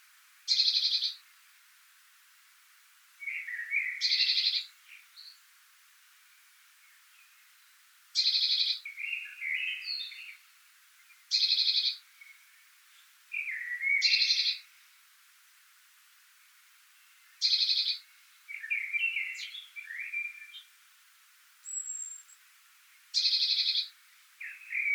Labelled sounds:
Eurasian Blue Tit (Cyanistes caeruleus)